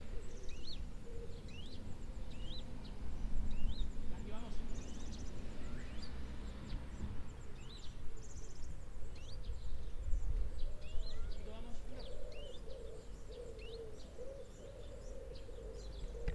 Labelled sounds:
Western Bonelli's Warbler (Phylloscopus bonelli)
- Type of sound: call
- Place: Tarragonès (near Cambrils), Tarragona, Catalunya, Spain
- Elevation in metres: 30
- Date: 2020-05-03 10:30
- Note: among olive trees in a nearby park, together with another bird like itself most likely of the same species; same bird as in XC553524